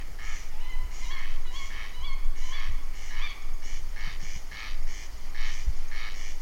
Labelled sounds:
Tawny Owl (Strix aluco)
- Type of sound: call
- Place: Gmina Komańcza, Sanok County, Województwo podkarpackie, Poland
- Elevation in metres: 650
- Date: 2018-05-29 23:40